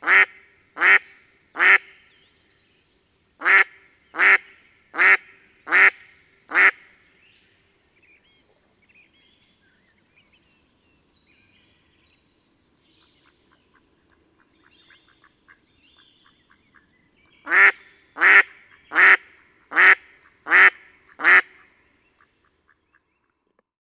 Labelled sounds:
Mallard (Anas platyrhynchos)
- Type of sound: song